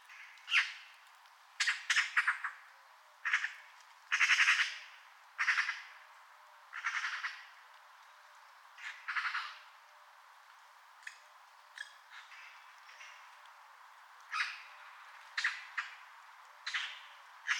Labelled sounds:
Eurasian Magpie (Pica pica)
- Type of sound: call